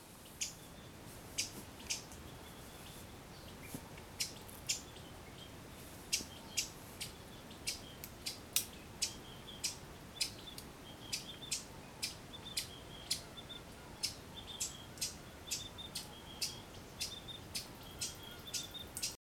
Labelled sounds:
Ovenbird (Seiurus aurocapilla)
- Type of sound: alarm call
- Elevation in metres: 260
- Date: 2012-09-28 09:00